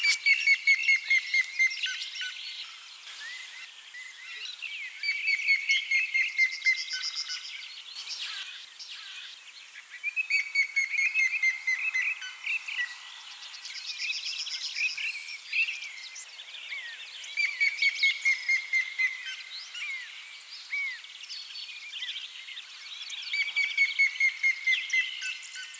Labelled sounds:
Grey-headed Woodpecker (Picus canus)
- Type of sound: song
- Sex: male
- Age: adult
- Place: Achselschwanger Flur (near Utting), Landsberg/Lech, Upper Bavaria, Bavaria, Germany
- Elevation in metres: 600
- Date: 2014-03-08 09:34
- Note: intervalls shorted; sings inmidst a spring chorus around. The strophes end with two special elements